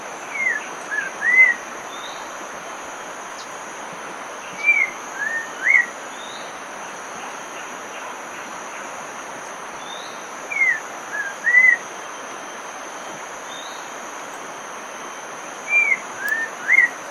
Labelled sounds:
Abbott's Babbler (Malacocincla abbotti)
- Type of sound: song
- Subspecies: olivacea
- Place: Taman Negara, Pahang, Malaysia
- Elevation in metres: 100
- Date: 2013-09-10 09:00